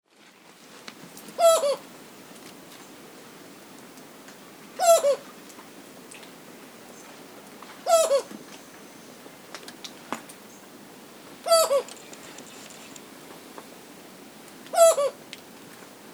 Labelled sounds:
Jocotoco Antpitta (Grallaria ridgelyi)
- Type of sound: song
- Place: Reserva Tapichalaca, Zamora Chinchipe, Ecuador
- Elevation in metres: 2500
- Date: 2016-08-17 07:00